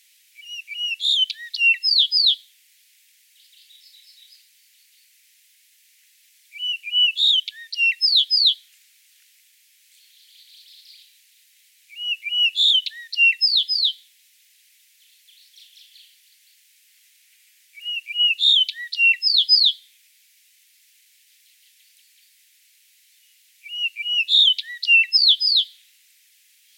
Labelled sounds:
Yellow-breasted Bunting (Emberiza aureola)
- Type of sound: song